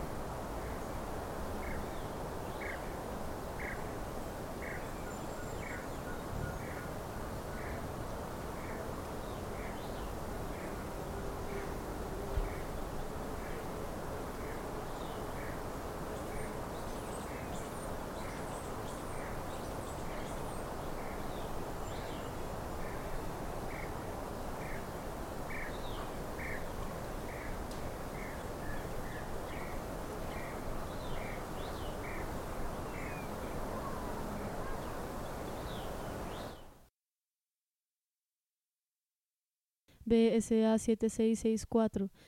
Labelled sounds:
Tawny-breasted Tinamou (Nothocercus julius)